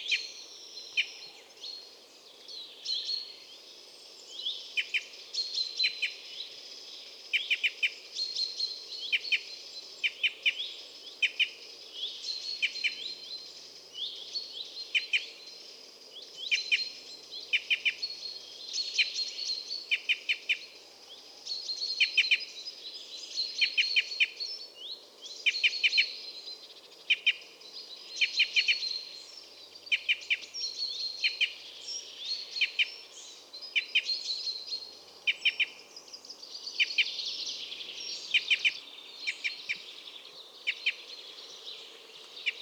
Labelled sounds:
Red Crossbill (Loxia curvirostra)